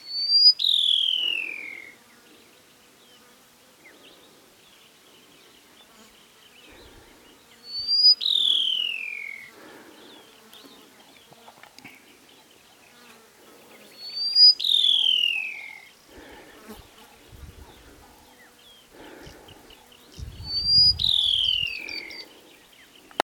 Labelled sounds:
African Rock Pipit (Anthus crenatus)
- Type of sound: song
- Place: Somerset East, Western District, Eastern Cape, South Africa
- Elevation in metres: 600
- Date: 2014-10-18 07:00